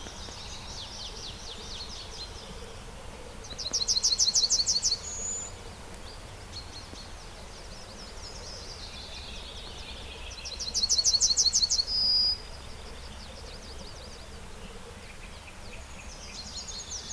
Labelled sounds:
Yellowhammer (Emberiza citrinella)